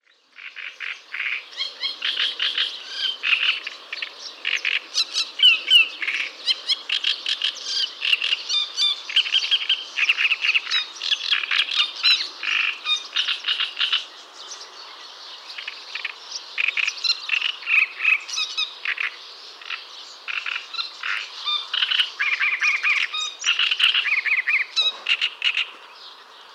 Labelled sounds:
Great Reed Warbler (Acrocephalus arundinaceus)
- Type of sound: song
- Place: Punt d'observació dels Estanys del Matà (near Sant Pere Pescador), Girona, Catalunya, Spain
- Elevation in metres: 0
- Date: 2022-04-20 09:00